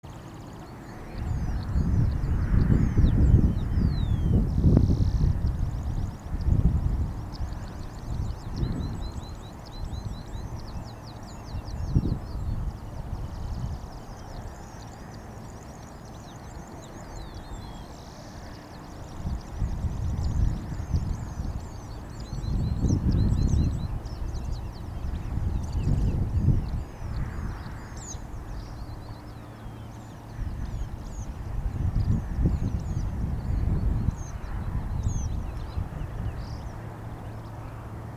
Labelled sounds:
Red-throated Pipit (Anthus cervinus)
- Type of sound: song
- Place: Noyabrsk, Gorod Noyabr'sk, Yamalo-Nenetskiy, Russian Federation
- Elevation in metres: 90
- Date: 2018-05-31 05:00